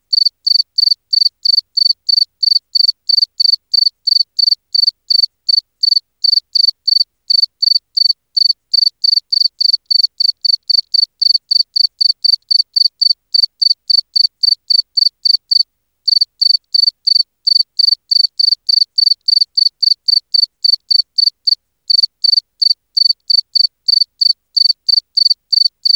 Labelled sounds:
Two-spotted Cricket (Gryllus bimaculatus)
- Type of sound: calling song